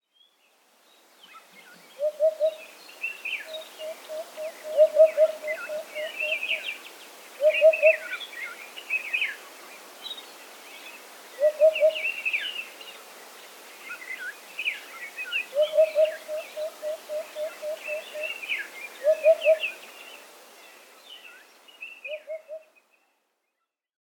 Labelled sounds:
African Hoopoe (Upupa africana)
- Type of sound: call
- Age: adult
- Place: JB Marks Local Municipality (near Buffelsvallei), Southern DC, North West, South Africa
- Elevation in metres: 1500
- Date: 2021-09-29 05:30
- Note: Call in an area of low rock-covered hills